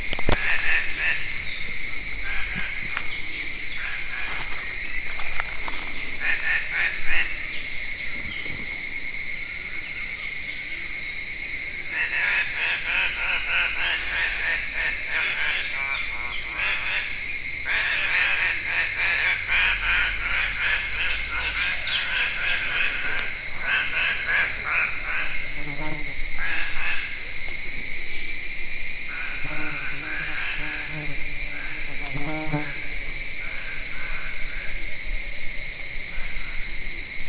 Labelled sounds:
Palawan Crow (Corvus pusillus)
- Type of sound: call
- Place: Sablayan Penal Colony, Mindoro, Philippines
- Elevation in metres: 50
- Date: 2019-04-30 07:30